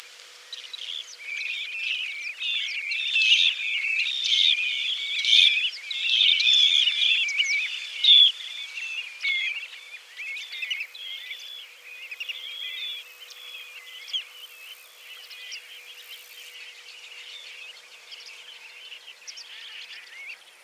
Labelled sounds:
Dunlin (Calidris alpina)
- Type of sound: call
- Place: Nordfriesland (near Tönning), Schleswig-Holstein, Germany
- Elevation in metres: 0
- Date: 2023-08-20 19:30